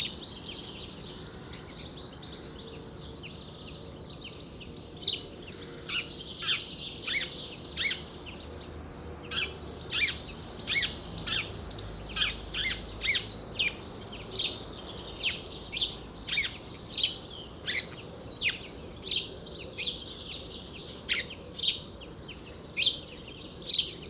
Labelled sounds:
House Sparrow (Passer domesticus)